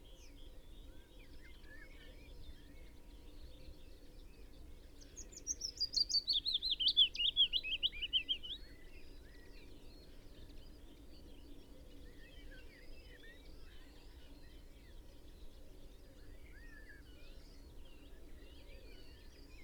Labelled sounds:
Willow Warbler (Phylloscopus trochilus)
- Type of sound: song